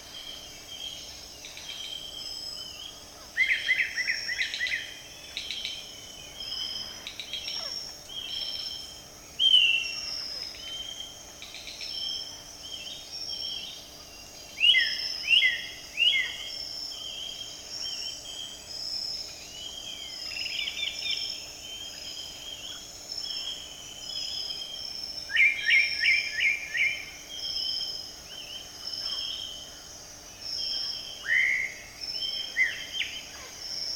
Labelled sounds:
Lawrence's Thrush (Turdus lawrencii)